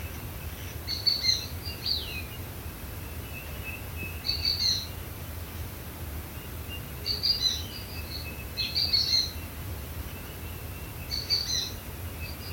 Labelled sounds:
Rusty-headed Spinetail (Synallaxis fuscorufa)
- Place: El Dorado Nature Reserve, Santa Marta, Magdalena, Colombia
- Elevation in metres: 2000
- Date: 2023-03-30 10:00
- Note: the recording was edited